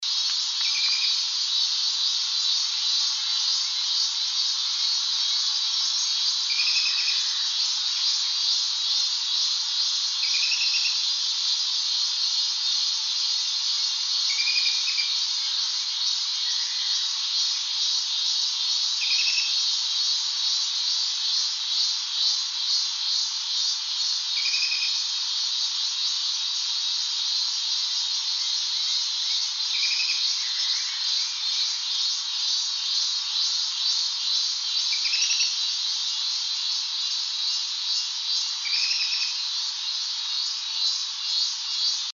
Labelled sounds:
White-bellied Tody-Tyrant (Hemitriccus griseipectus)
- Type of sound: call
- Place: Estação Ecológica de Murici, Alagoas, Brazil
- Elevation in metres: 110
- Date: 2012-11-20 09:00